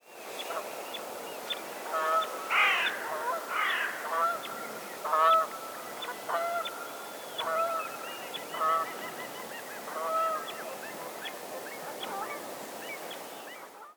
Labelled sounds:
Parrot Crossbill (Loxia pytyopsittacus)
- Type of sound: flight call
- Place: Kallvik, Helsinki, Uusimaa, Finland
- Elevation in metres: 0
- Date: 2021-03-23 07:50
- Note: Call type N22. A local single bird calling